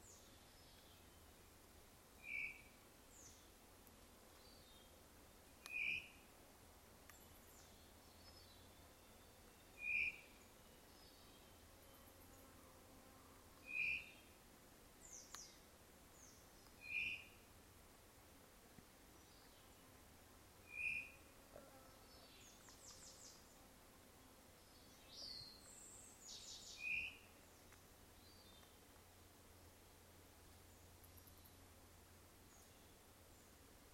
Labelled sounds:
Ruddy-capped Nightingale-Thrush (Catharus frantzii)
- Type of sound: call
- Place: Nevado de Colima, Jalisco, Mexico
- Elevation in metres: 2045
- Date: 2010-05-27 20:06